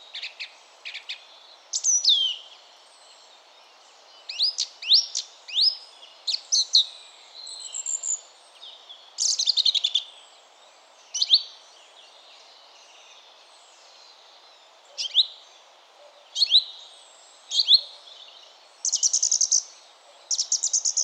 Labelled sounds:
Song Thrush (Turdus philomelos)
- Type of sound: song